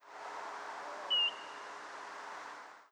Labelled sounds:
European Golden Plover (Pluvialis apricaria)
- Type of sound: nocturnal flight call
- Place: Tartu, Tartu City, Tartu maakond, Estonia
- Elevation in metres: 70
- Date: 2022-09-02 22:30